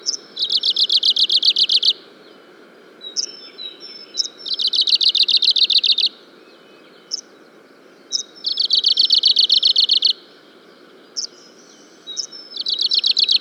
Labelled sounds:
Arctic Warbler (Phylloscopus borealis)
- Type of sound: song
- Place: Kabansky District, Buryatia, Russian Federation
- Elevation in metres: 440
- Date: 2019-06-26 05:00